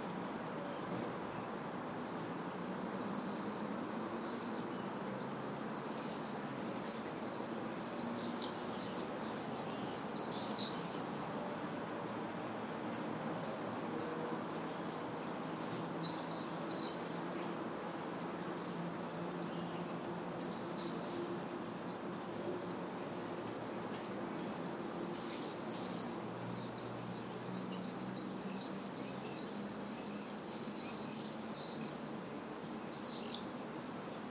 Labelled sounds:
Common Swift (Apus apus)
- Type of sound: call